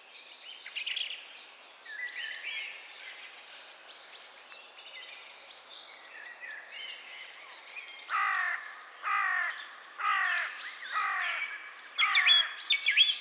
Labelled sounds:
Song Thrush (Turdus philomelos)
- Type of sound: song